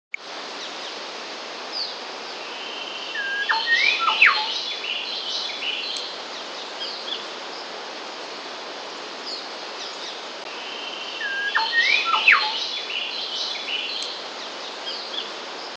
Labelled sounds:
Black-bellied Wren (Pheugopedius fasciatoventris)
- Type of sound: song
- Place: Esquipulas, Quepos. Puntarenas, Costa Rica
- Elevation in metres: 260
- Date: 2015-07-31 07:25